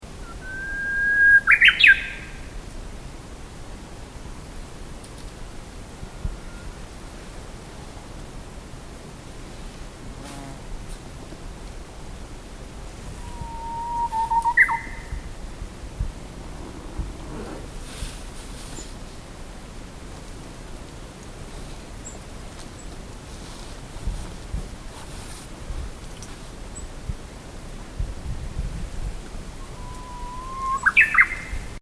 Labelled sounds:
Japanese Bush Warbler (Horornis diphone)
- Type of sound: song
- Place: Nikkō-shi, Tochigi-ken, Japan
- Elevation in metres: 1400
- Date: 2017-08-14 12:30
- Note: Recorded on the Senjogahara Marshland boardwalk with ZoomH2N. Level normalizer applied, otherwise unedited. This species was seen and recorded a short time after, doing similar calls